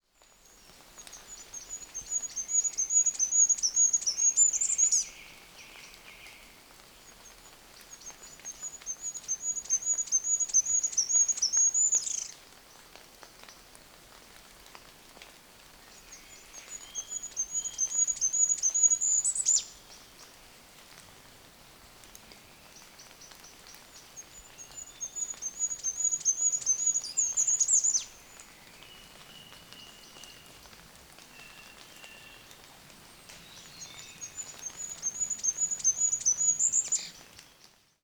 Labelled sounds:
Goldcrest (Regulus regulus)
- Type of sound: song
- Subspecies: regulus
- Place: Arzenc-d'Apcher, Lozère, Languedoc-Roussillon Midi-Pyrénées, France
- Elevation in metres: 1100
- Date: 2016-06-04 21:25
- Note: Same bird as XC328913